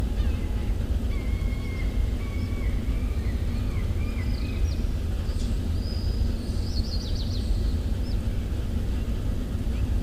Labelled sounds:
Black Redstart (Phoenicurus ochruros)
- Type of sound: call
- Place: São Nicolau (near Lisboa), Lisbon, Lisboa, Portugal
- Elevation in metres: 10
- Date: 2022-04-26 05:59